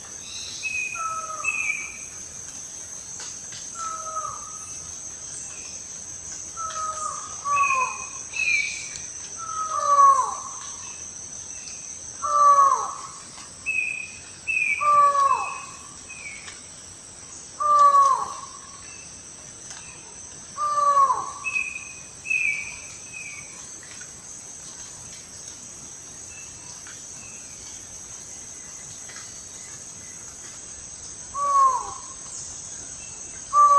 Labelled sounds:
Collared Forest Falcon (Micrastur semitorquatus)
- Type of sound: song